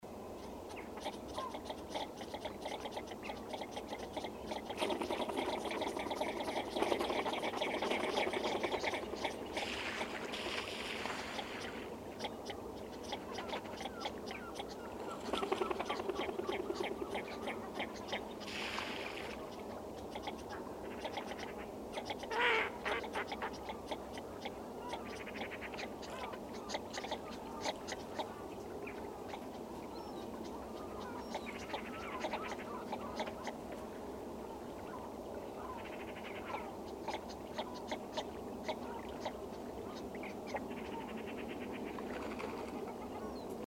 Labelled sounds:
Northern Shoveler (Spatula clypeata)
- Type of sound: call
- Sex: male
- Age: adult
- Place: Estany d'Ivars-Vilasana, El Pla d'Urgell, Catalunya, Spain
- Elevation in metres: 240
- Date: 2024-01-27 09:00